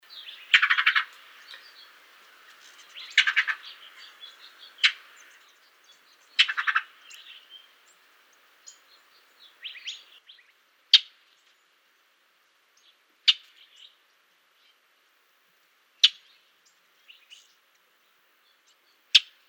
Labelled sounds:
Curve-billed Thrasher (Toxostoma curvirostre)
- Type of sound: call, song
- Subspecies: celsum
- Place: Portal, Arizona, United States
- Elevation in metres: 1400
- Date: 2014-10-05 10:44
- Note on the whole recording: a good variety of different calls, initially from under Rose Ann's truck, then regular calls from a perch in a tree; several intervals shortened